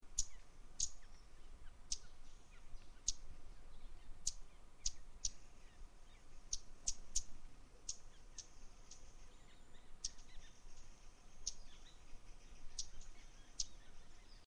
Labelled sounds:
Fire-breasted Flowerpecker (Dicaeum ignipectus)
- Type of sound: call
- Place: Eaglenest Wildlife Sanctuary, Arunachal Pradesh, India
- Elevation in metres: 2200
- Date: 2010-12-30 10:00
- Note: Recorded along road between Lama Camp and Eaglenest Pass, sunny and cool, mid-morning